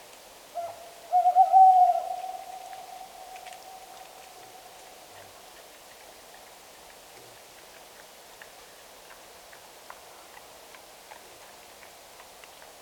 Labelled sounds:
Tawny Owl (Strix aluco)
- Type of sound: song